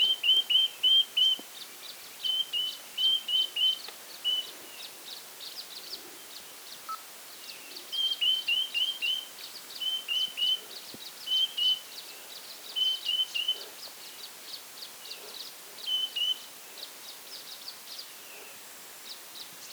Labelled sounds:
White-browed Nuthatch (Sitta victoriae)
- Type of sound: call
- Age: adult
- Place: Mount Victoria, Chin State, Myanmar
- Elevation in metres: 3100
- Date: 2017-02-01 06:30